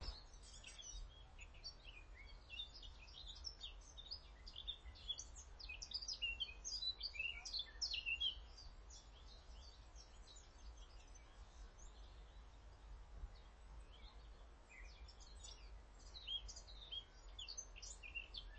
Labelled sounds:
Eurasian Blackcap (Sylvia atricapilla)
- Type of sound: song
- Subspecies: atricapilla
- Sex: male
- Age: adult
- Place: Gmina Kęty (near Kęty), Powiat oświęcimski, Małopolskie, Poland
- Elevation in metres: 280
- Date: 2021-04-01 16:54
- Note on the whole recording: first blackcap this year